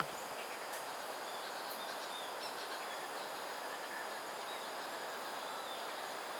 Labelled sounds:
Tropical Shearwater (Puffinus bailloni)
- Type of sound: call
- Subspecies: gunax
- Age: adult
- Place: Imapul, Vanuatu
- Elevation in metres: 240
- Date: 2021-01-07 19:35
- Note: Bird seen in torchlight and identified as Tropical Shearwater